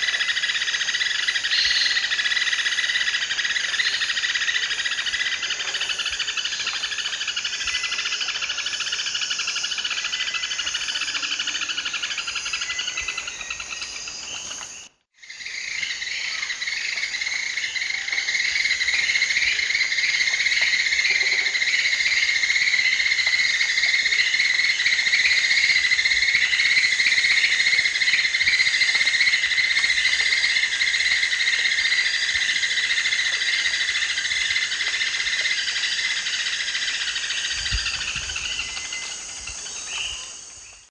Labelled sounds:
Plain-brown Woodcreeper (Dendrocincla fuliginosa)
- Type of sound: song